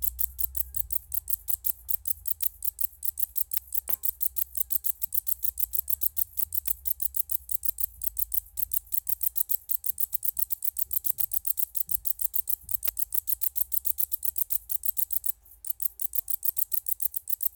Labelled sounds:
Wartbiter (Decticus verrucivorus)
- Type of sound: calling song
- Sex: male
- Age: adult
- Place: Monte Greco, Italy
- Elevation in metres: 2200
- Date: 1998-08-02 13:45
- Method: studio recording
- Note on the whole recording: Calling song, 23°C, specimen 4